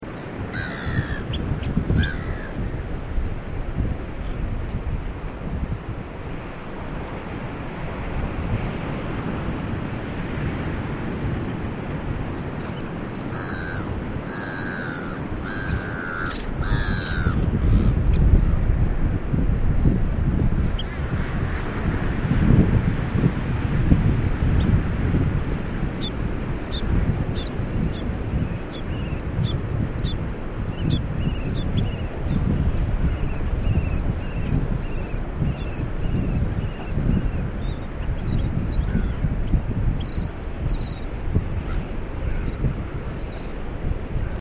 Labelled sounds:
Peruvian Tern (Sternula lorata)
- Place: San Pedro, N coastal Peru, Peru
- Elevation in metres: 0
- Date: 2008-06-28 12:00
- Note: very windy! Several chip notes of adults followed by begging calls of flying juvenile before being fed